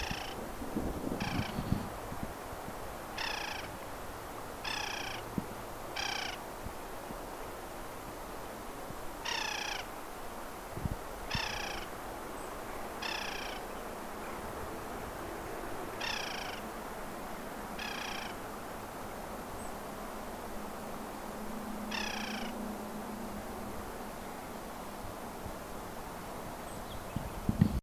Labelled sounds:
Williamson's Sapsucker (Sphyrapicus thyroideus)
- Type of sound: begging call